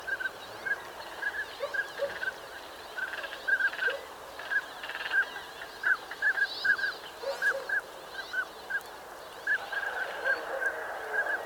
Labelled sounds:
Green-winged Teal (Anas carolinensis)
- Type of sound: call
- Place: Parque Estatal Sierra Morelos, Toluca de Lerdo, Toluca, Estado de México, Mexico
- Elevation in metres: 2700
- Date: 2021-12-11 09:30